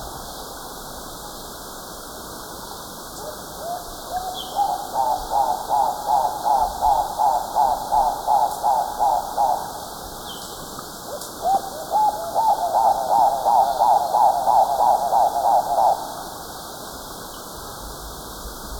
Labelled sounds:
Livingstone's Turaco (Tauraco livingstonii)
- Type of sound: song